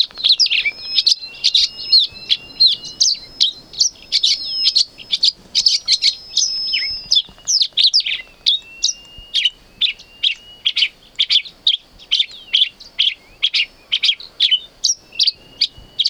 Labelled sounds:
Melodious Lark (Mirafra cheniana)